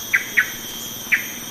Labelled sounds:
Yellow-vented Bulbul (Pycnonotus goiavier)
- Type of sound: call
- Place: Taman Negara, Sungai Relau, Merapoh, Pahang, Malaysia
- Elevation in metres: 180
- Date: 2013-09-08 13:00